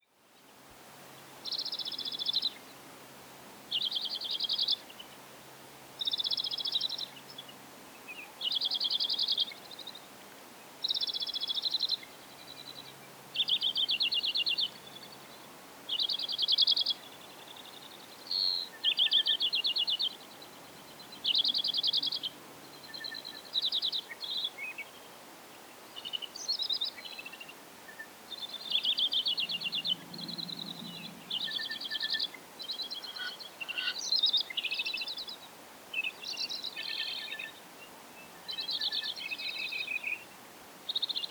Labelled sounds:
Melodious Lark (Mirafra cheniana)
- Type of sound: Mimicry, song
- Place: Glen College of Agriculture, Free State, South Africa
- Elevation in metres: 1400
- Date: 2019-04-08 07:39
- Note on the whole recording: Bird calling in aerial display. Amplification Peak -3.0dB, Noise Reduction 12dB, High Pass Filter 300Hz 12dB